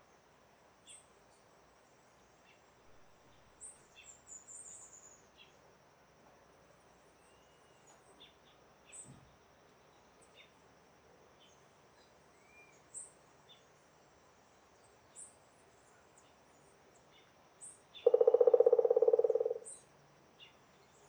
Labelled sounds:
Lineated Woodpecker (Dryocopus lineatus)
- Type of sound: drumming